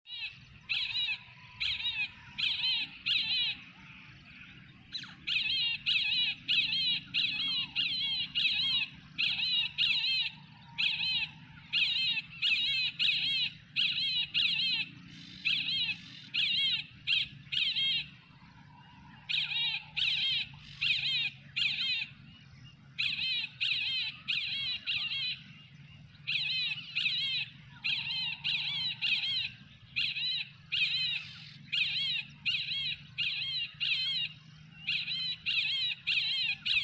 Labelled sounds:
Northern Pied Babbler (Turdoides hypoleuca)
- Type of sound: call
- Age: adult
- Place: Mandegee farm, oloitoktok, Kenya
- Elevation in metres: 1500
- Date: 2020-12-13 18:05
- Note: a single bird calling on top of a bush while the rest of the group is foraging on the ground